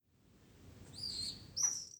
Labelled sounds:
Pallid Swift (Apus pallidus)
- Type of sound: call
- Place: Cordes-sur-Ciel, Tarn, Occitanie, France
- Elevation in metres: 280
- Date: 2018-05-31 21:15